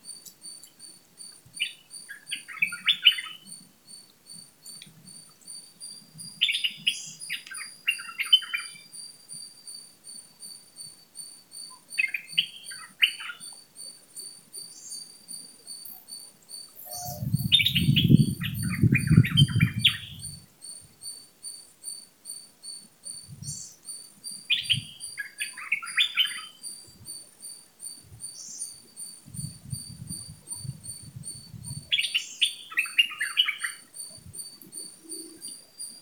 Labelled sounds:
Yellow-throated Bulbul (Pycnonotus xantholaemus)
- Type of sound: call
- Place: Gingee Fort, Villupuram, Tamil Nadu, India
- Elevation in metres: 220
- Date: 2018-12-16 11:00